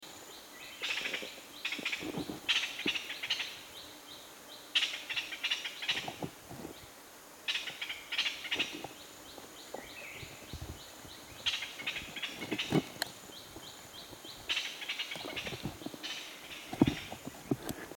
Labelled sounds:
Bay Woodpecker (Blythipicus pyrrhotis)
- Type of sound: call
- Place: Doi Inthanon National Park, North Western Thailand, Thailand
- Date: 1998-01-12